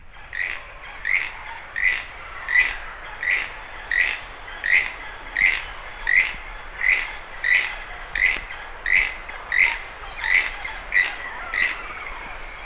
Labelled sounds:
Keel-billed Toucan (Ramphastos sulfuratus)
- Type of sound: song
- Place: Darien Cana, Panama
- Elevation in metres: 600
- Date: 1995-04-15 17:00
- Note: ID certainty 100%. (Archiv. tape 28 side B track 44 seq. A)